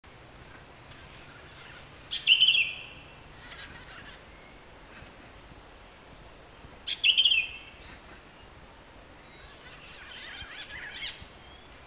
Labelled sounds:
Sooty-headed Bulbul (Pycnonotus aurigaster)
- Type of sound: song
- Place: Sabsadao Station, Thablan National Park, Thailand
- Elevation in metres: 280
- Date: 2014-03-11 08:45
- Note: In big isolated tree east of ranger station